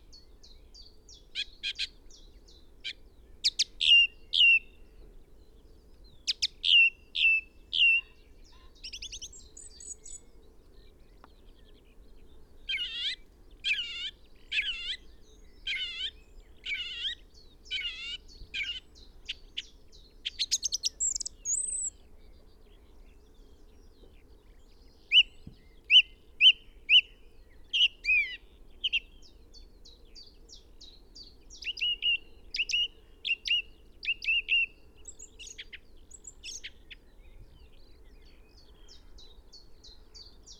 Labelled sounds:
Song Thrush (Turdus philomelos)
- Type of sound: call